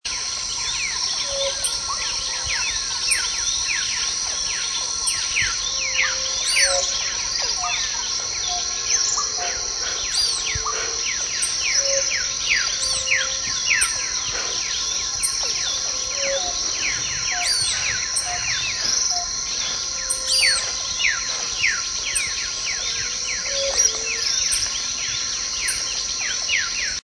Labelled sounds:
Zigzag Heron (Zebrilus undulatus)
- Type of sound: call
- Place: Serra dos Carajás, PA, Brazil
- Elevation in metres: 100
- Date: 2008-11-30 05:30
- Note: varzea forest, not seen. The 'OO-HO!' calls